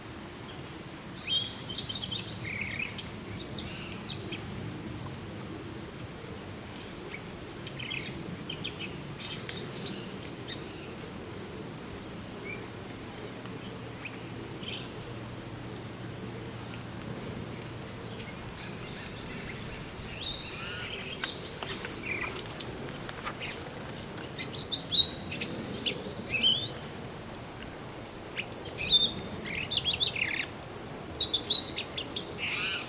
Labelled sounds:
Song Sparrow (Melospiza melodia)
- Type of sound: song